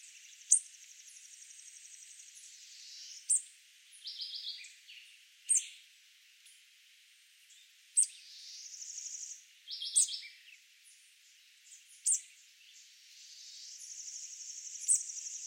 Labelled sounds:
Bananaquit (Coereba flaveola)
- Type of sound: call
- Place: Wiltshire, Saint James Parish, Jamaica
- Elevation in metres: 280
- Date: 2016-03-11 08:30